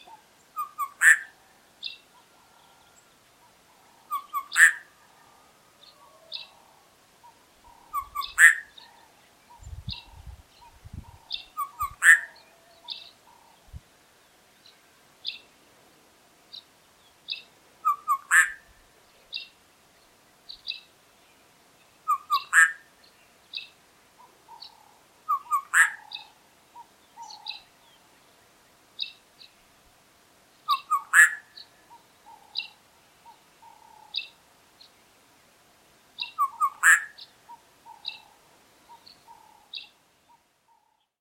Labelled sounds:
Bokmakierie (Telophorus zeylonus)
- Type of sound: song
- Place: Rietvlei nr 2, Montagu, Western Cape, South Africa
- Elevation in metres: 440
- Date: 2017-09-23 08:15
- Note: hoohoo-cruch song phrase